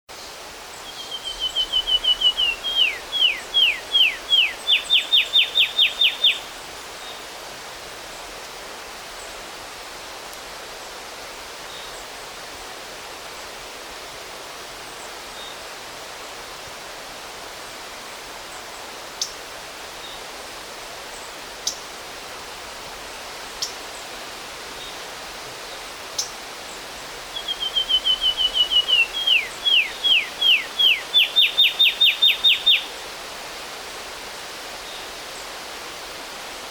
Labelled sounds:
Riverbank Warbler (Myiothlypis rivularis)
- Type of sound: song
- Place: Rancho Pica Pau, Ubatuba, SP, Brazil
- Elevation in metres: 20
- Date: 2015-06-27 07:30